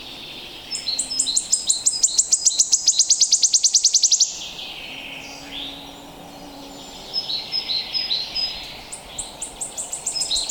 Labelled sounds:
Wood Warbler (Phylloscopus sibilatrix)
- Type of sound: song
- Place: Kalmthout, Antwerpen, Vlaanderen, Belgium
- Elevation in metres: 40
- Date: 2018-05-20 00:00